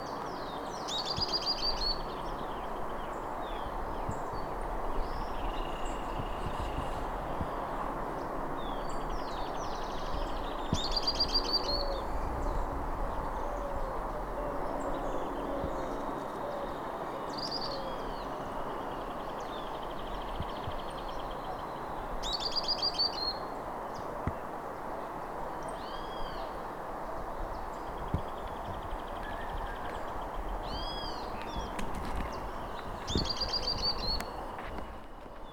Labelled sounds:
Southern Beardless Tyrannulet (Camptostoma obsoletum)
- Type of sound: song
- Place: Bosque de los Constituyentes, Rosario, Argentina
- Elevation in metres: 20
- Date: 2022-09-18 10:30
- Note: Singing in the exotic Pinus spp